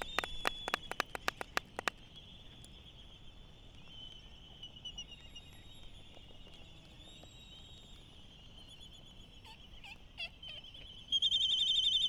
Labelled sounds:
Laysan Albatross (Phoebastria immutabilis)